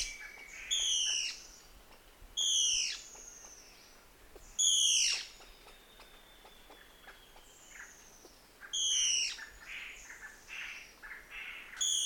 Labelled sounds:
Black-spotted Bare-eye (Phlegopsis nigromaculata)